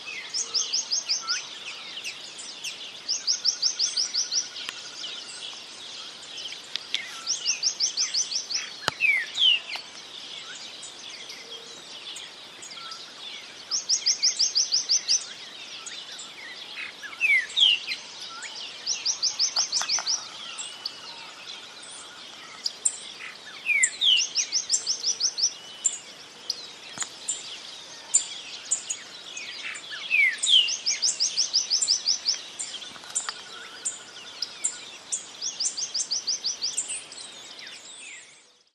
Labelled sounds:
White-browed Gnatcatcher (Polioptila bilineata)
- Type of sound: song